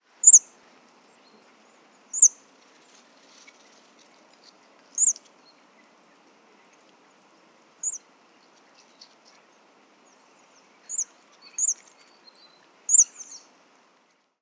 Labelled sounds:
Hawfinch (Coccothraustes coccothraustes)
- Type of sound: call
- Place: Baggböle, Umeå, Västerbottens län, Sweden
- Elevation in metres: 10
- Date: 2021-11-30 09:00